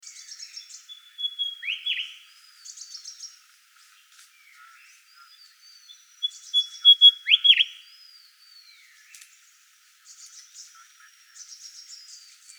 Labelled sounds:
Grey-bellied Tesia (Tesia cyaniventer)
- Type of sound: song
- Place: Eaglenest Wildlife Sanctuary, Arunachal Pradesh, India
- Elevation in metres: 1900
- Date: 2012-04-25 10:30